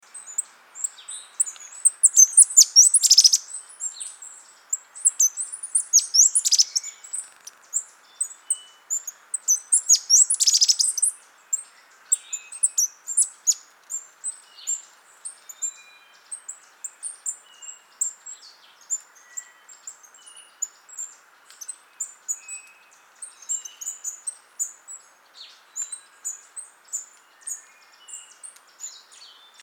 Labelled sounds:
Sooty-capped Bush Tanager (Chlorospingus pileatus)
- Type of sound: song
- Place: Savegre Valley, Cerro de la Muerte, San José, Costa Rica
- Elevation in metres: 2400
- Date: 2019-02-15